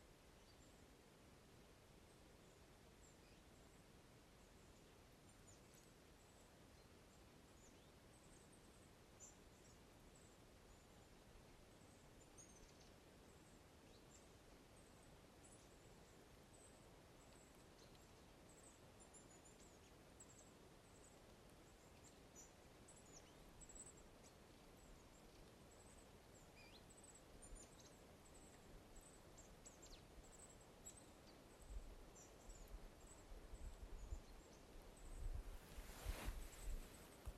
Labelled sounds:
Goldcrest (Regulus regulus)